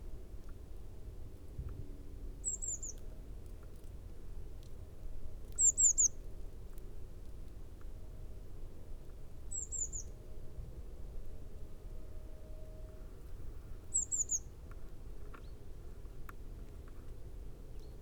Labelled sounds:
Eurasian Blue Tit (Cyanistes caeruleus)
- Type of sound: call
- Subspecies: obscurus
- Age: adult
- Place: Ryedale District (near Helperthorpe), North Yorkshire, England, United Kingdom
- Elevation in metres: 80
- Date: 2021-01-27 07:55